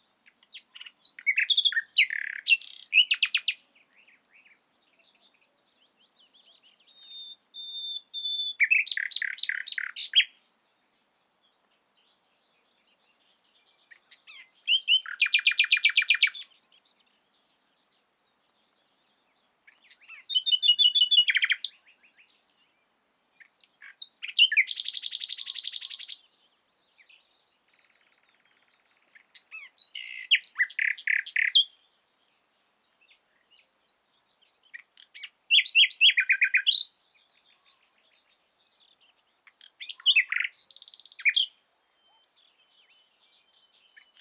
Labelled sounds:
Common Nightingale (Luscinia megarhynchos)
- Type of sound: song